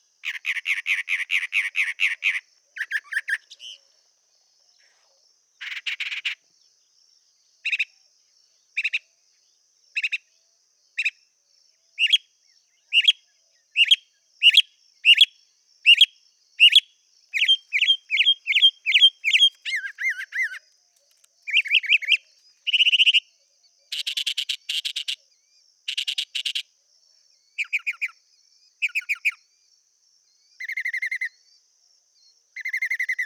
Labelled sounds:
Northern Mockingbird (Mimus polyglottos)